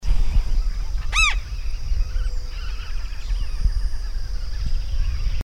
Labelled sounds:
Large-billed Tern (Phaetusa simplex)
- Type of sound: call
- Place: Rio Mamore near Pakaas Palafitas Lodge, RO, Brazil
- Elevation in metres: 135
- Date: 2006-08-06 06:35